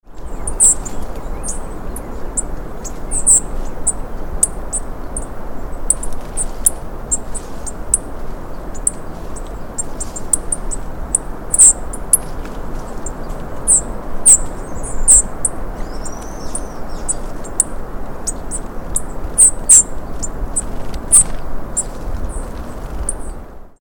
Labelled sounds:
Parodi's Hemispingus (Kleinothraupis parodii)
- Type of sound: call
- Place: Carrizales, Abra Malaga Area, Cusco, Peru
- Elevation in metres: 3400
- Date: 2008-08-04 13:15
- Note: flock of 7